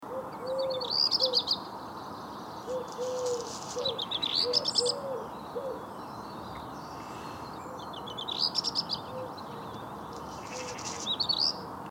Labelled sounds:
Black Redstart (Phoenicurus ochruros)
- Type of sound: song
- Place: Runnymede District (near Thorpe), Surrey, England, United Kingdom
- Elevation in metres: 10
- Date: 2011-04-22 08:30